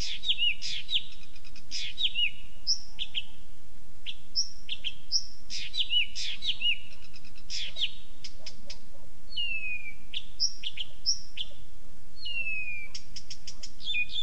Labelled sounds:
Blyth's Reed Warbler (Acrocephalus dumetorum)
- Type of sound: song